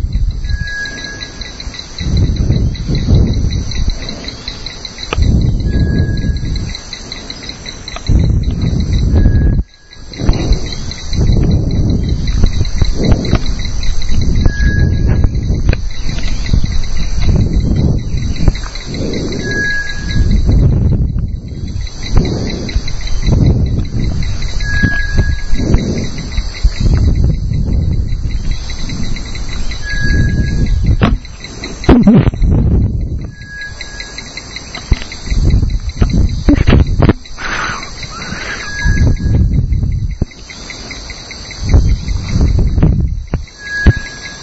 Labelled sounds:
Cinereous Tinamou (Crypturellus cinereus)